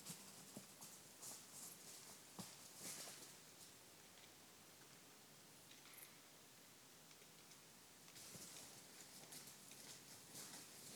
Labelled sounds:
Tawny Owl (Strix aluco)
- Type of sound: song